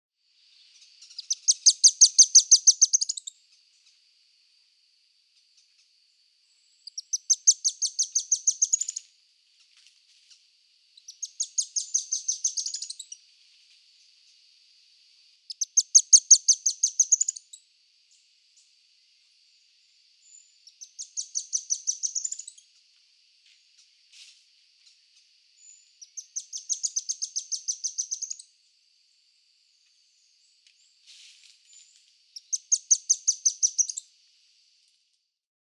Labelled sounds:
Red-faced Spinetail (Cranioleuca erythrops)
- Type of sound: song
- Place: Volcán area, Panama
- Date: 2015-02-28 16:00